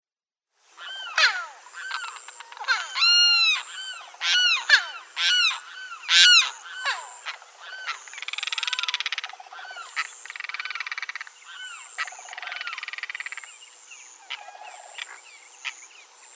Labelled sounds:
Limpkin (Aramus guarauna)
- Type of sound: call
- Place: Viera Wetlands, Florida, United States
- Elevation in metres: 10
- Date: 2008-07-23
- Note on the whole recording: from two birds in the marsh